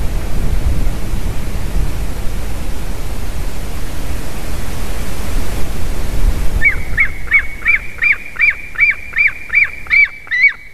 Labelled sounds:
White-tailed Eagle (Haliaeetus albicilla)